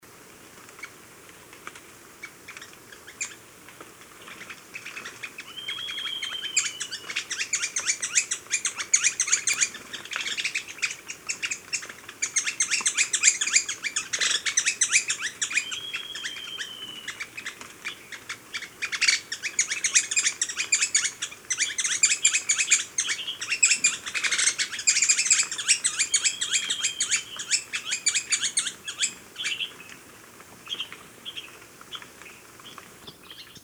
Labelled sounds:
Bar-bellied Woodpecker (Veniliornis nigriceps)
- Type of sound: chatter
- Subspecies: equifasciatus
- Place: Azuay: Arenales, right bank of Río Paute, Ecuador
- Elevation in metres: 2400
- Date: 1993-02-13 6:32